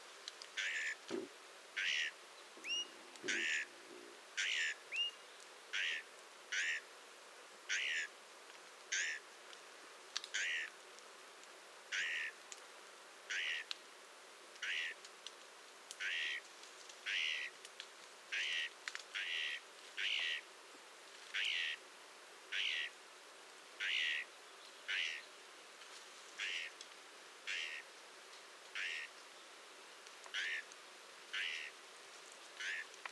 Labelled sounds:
Hooded Grosbeak (Hesperiphona abeillei)
- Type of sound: begging call